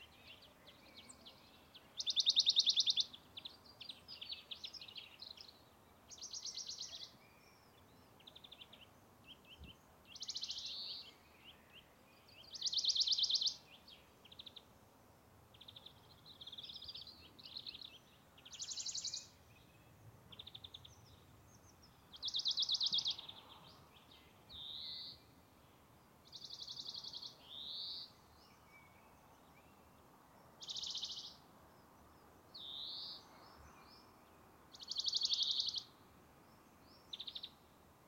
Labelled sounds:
Western Bonelli's Warbler (Phylloscopus bonelli)
- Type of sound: song